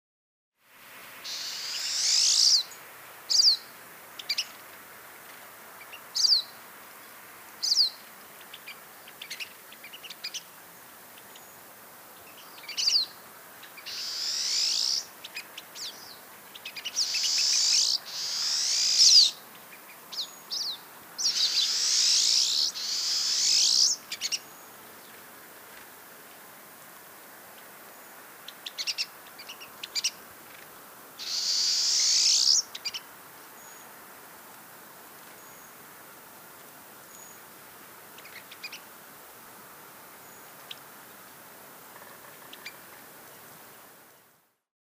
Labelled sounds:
Pine Siskin (Spinus pinus)
- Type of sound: call
- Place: Sandia Crest, Bernalillo County, New Mexico, United States
- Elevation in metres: 3300
- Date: 2012-03-29 11:49